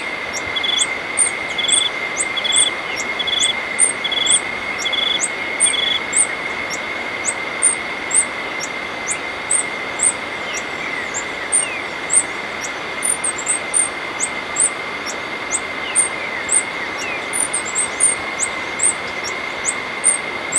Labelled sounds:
Grey-chinned Hermit (Phaethornis griseogularis)
- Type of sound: song